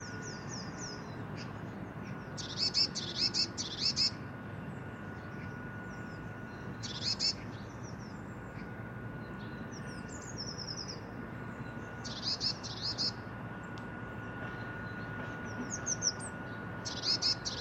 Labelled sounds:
Eurasian Blue Tit (Cyanistes caeruleus)
- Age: adult
- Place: Observatorielunden (near Stockholm), Stockholm Municipality, Stockholms län, Sweden
- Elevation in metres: 40
- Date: 2024-03-01 10:15
- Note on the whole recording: Two birds,a pair,examined a possible nestingsite